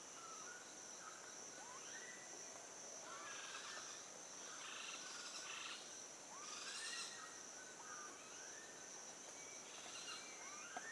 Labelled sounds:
Black-faced Cotinga (Conioptilon mcilhennyi)
- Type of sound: song
- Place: Floresta Estadual do Antimary - Sena Madureira, Acre, Brazil
- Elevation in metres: 200
- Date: 2017-03-15 09:30